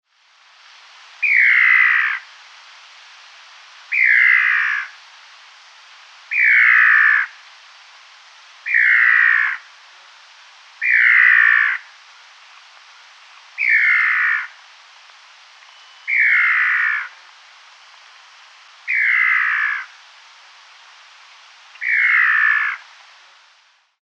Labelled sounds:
Giant Antshrike (Batara cinerea)
- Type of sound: song
- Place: Acambuco, Tartagal, Salta, Argentina
- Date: 2005-05-16